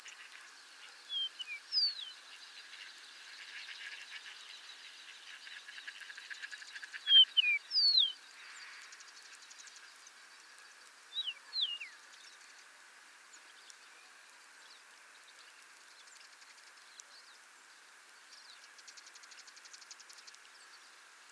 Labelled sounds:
Eastern Meadowlark (Sturnella magna)
- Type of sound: song
- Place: Parque Estatal Sierra Morelos, Toluca de Lerdo, Toluca, Estado de México, Mexico
- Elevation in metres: 2700
- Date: 2022-02-14 09:00